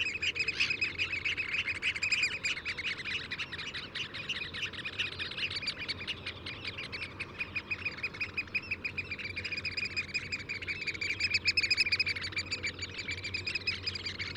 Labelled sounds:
Eurasian Oystercatcher (Haematopus ostralegus)